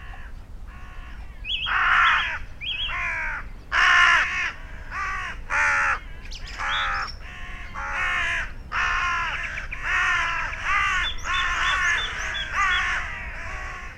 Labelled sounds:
Carrion Crow (Corvus corone)
- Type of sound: flight call